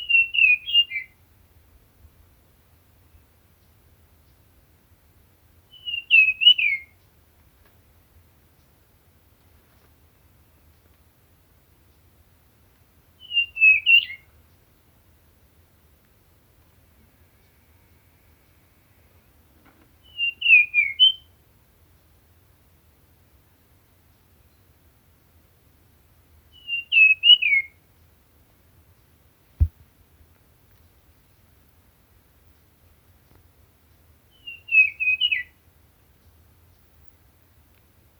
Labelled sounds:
Olive-flanked Ground Robin (Cossypha anomala)